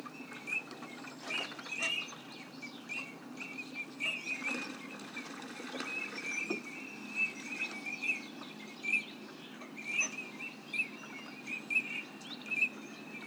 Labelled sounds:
Eurasian Teal (Anas crecca)
- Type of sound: call
- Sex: female, male
- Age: adult, juvenile
- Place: Observatoire 1 - Sainte-Marie-du-Mont, Manche, Normandie, France
- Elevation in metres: 0
- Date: 2024-03-06 09:08